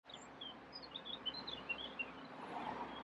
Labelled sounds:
Eurasian Blackcap (Sylvia atricapilla)
- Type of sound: song
- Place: Cugnasco, Locarno, Ticino, Switzerland
- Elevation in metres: 220
- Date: 2017-05-29 08:30